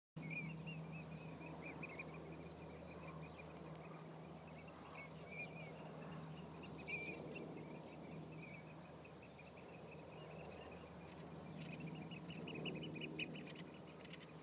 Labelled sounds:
Eurasian Teal (Anas crecca)
- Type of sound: call
- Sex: female, male
- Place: Clumlie Junction (North-bound) (near Dunrossness), Shetland Islands, Scotland, United Kingdom
- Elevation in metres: 10
- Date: 2019-03-13 09:38
- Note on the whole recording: Calls of both males and females during display; Oystercatchers in background